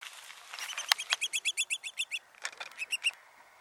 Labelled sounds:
Hudsonian Whimbrel (Numenius hudsonicus)
- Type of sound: flight call
- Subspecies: hudsonicus
- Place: Sal, Cape Verde
- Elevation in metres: 0
- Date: 2019-01-25 14:00